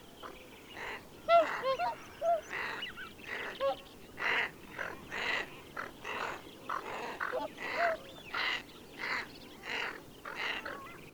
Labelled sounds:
Greater Scaup (Aythya marila)
- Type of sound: Call or alarmcall